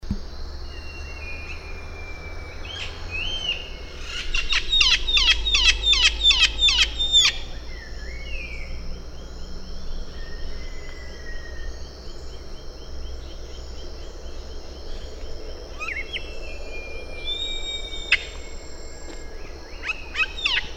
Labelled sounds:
Red-fan Parrot (Deroptyus accipitrinus)
- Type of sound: call, song
- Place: Serra dos Carajás. Grota Funda road, Brazil
- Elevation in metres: 240
- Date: 2005-10-28 07:15
- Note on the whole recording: terra firme forest - same bird as in XC85080